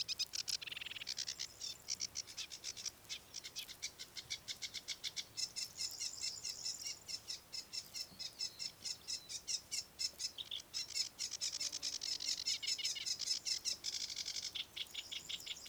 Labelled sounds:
Sedge Warbler (Acrocephalus schoenobaenus)